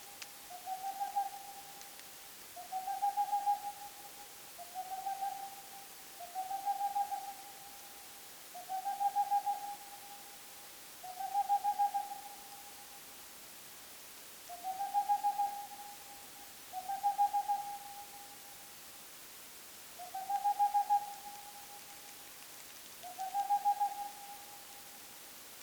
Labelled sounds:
Boreal Owl (Aegolius funereus)